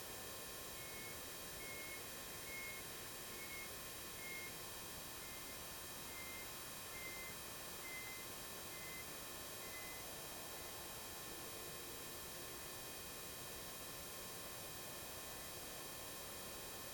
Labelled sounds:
Common Scoter (Melanitta nigra)
- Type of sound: nocturnal flight call, steam train, whistle sound
- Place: Hov, Uppsala, Uppsala län, Sweden
- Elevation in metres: 30
- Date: 2022-04-28 01:36